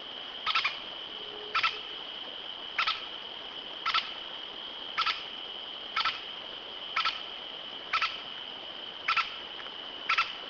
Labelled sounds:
Crimson-crested Woodpecker (Campephilus melanoleucos)
- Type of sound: song